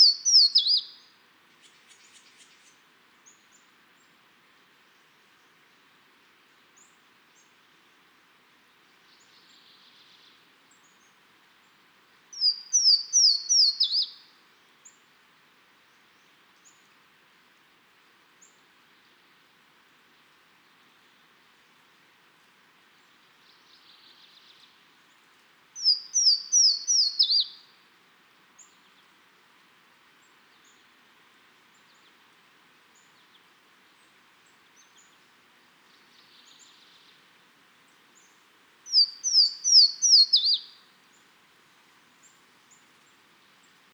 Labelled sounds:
Louisiana Waterthrush (Parkesia motacilla)
- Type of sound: song